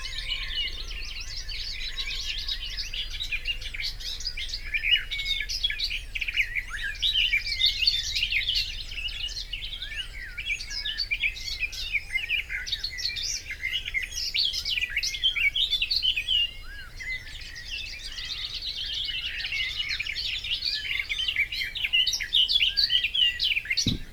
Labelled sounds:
Garden Warbler (Sylvia borin)
- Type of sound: song